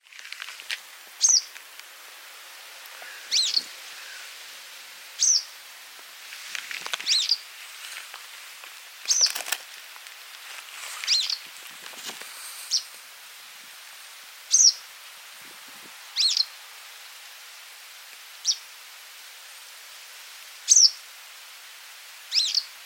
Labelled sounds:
Western Yellow Wagtail (Motacilla flava)
- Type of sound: call
- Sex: female
- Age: adult
- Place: Tazovsky, Tazovsky District, Yamalo-Nenetskiy, Russian Federation
- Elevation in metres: 30
- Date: 2017-07-04 17:45